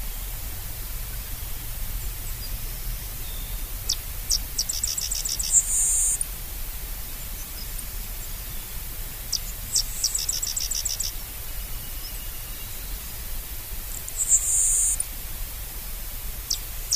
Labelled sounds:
Sedge Wren (Cistothorus stellaris)